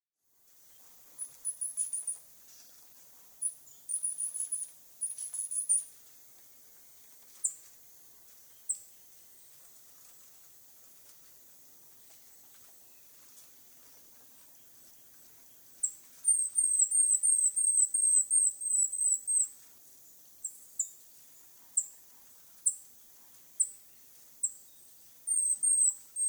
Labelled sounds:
Tufted Titmouse (Baeolophus bicolor)
- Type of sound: call
- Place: Tosohatchee Wildlife Management Area, Orange County, Florida, United States
- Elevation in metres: 10
- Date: 2014-02-17 10:24